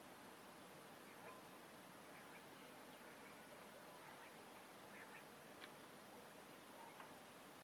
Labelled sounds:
Common Quail (Coturnix coturnix)
- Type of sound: flight call, nocturnal flight call
- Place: Villelongue-de-la-Salanque, Pyrénées-Orientales, Occitanie, France
- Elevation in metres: 10
- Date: 2019-05-23 02:14